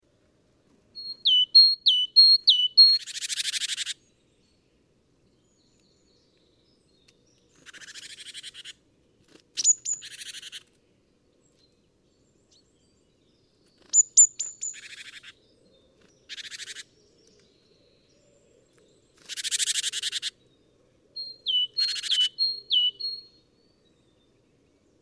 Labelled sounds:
Great Tit (Parus major)
- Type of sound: call, song
- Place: Navàs, El Bages, Catalunya, Spain
- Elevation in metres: 550
- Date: 2021-03-21 10:30